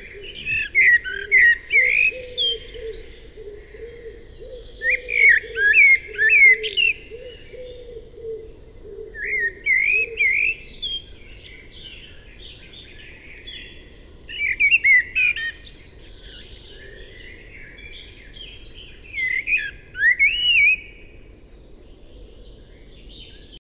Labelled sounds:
Common Blackbird (Turdus merula)
- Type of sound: song